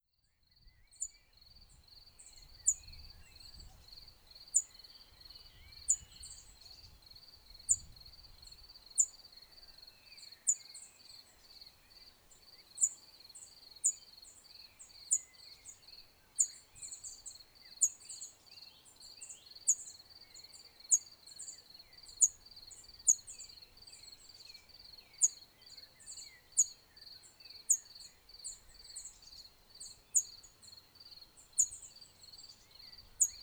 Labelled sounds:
Cirl Bunting (Emberiza cirlus)
- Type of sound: begging call
- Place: Villa Passo, TE, Italy
- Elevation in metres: 600
- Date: 2019-05-09 16:30